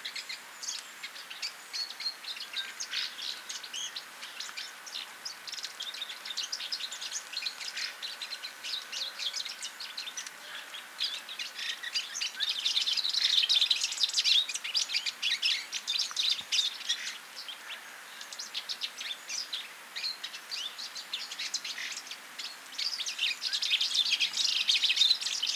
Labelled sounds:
Black-chinned Siskin (Spinus barbatus)